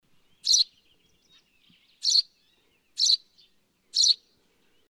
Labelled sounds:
Eurasian Tree Sparrow (Passer montanus)
- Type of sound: call
- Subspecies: dilutus
- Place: Erdenesant, Mongolia
- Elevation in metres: 1430
- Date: 2013-05-23 05:17